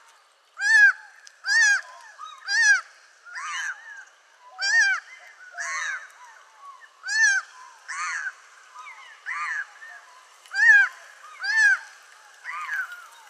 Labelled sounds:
Sinaloa Crow (Corvus sinaloae)
- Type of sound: call